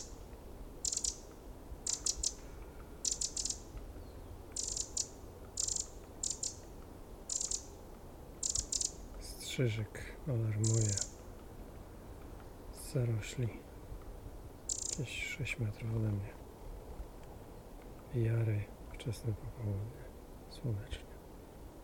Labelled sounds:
Eurasian Wren (Troglodytes troglodytes)
- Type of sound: alarm call